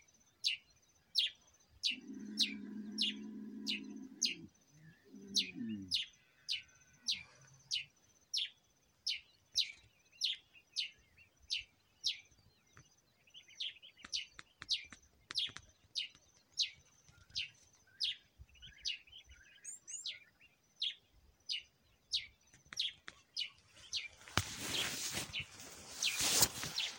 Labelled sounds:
Northern Grey-headed Sparrow (Passer griseus)